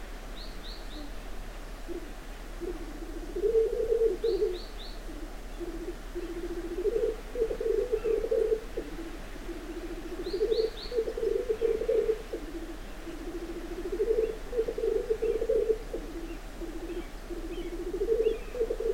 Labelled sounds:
Black Grouse (Lyrurus tetrix)